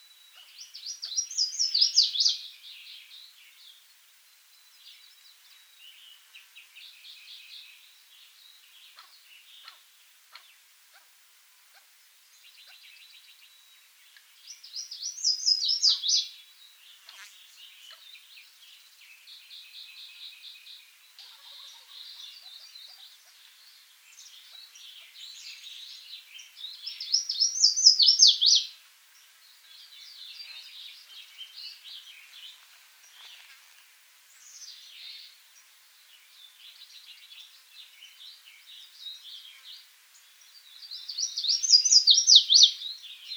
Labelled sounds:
Red-faced Warbler (Cardellina rubrifrons)
- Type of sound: song